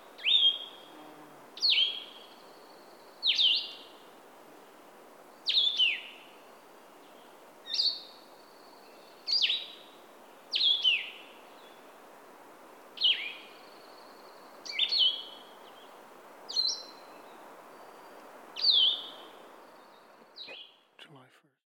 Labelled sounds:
Blue-headed Vireo (Vireo solitarius)
- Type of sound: song